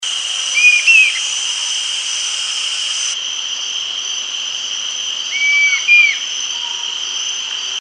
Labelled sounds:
Yellow-crowned Tyrannulet (Tyrannulus elatus)
- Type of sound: song
- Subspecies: panamensis
- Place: 10km NE of Irapa, Sucre, Venezuela
- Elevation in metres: 30
- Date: 2002-05-05 17:15
- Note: Before and after playback - combined together into one cut